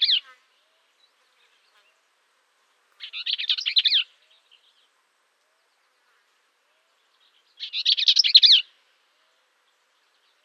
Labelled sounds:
Bell's Vireo (Vireo bellii)